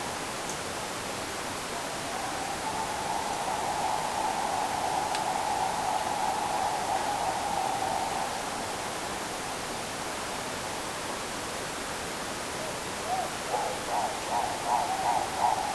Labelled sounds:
Livingstone's Turaco (Tauraco livingstonii)
- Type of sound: song
- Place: Suni camp, Chita Forest, southern Udzungwa Scarp, Tanzania
- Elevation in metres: 1502
- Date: 2019-07-22 06:23